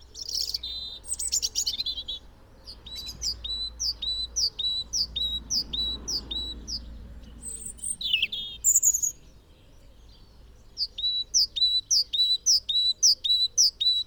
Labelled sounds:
Great Tit (Parus major)
- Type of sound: song